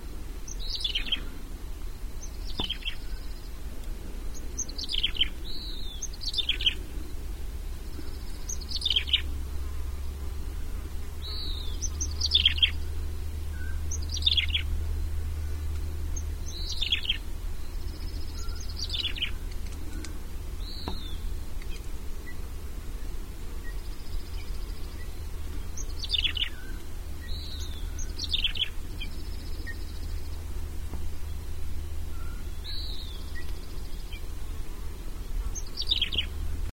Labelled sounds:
Mountain Chickadee (Poecile gambeli)
- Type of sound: call